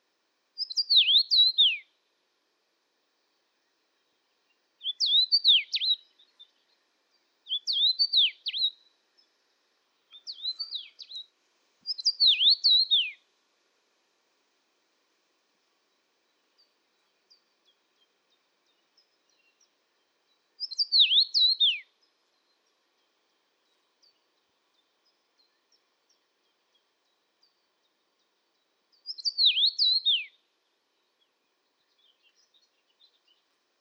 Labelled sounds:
Common Rosefinch (Carpodacus erythrinus)
- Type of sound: song
- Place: Tähtvere Parish, Tartu maakond, Estonia
- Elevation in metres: 30
- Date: 2020-07-04 21:00